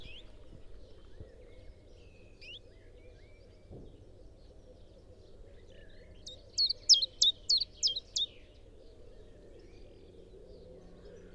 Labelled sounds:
Common Chiffchaff (Phylloscopus collybita)
- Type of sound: call, song
- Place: Ryedale District (near Helperthorpe), North Yorkshire, England, United Kingdom
- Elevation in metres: 80
- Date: 2017-04-15 07:07